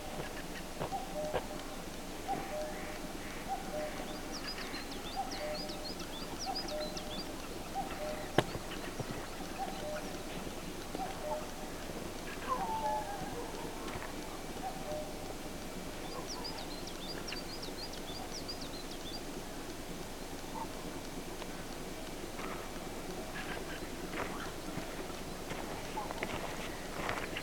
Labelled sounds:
Common Snipe (Gallinago gallinago)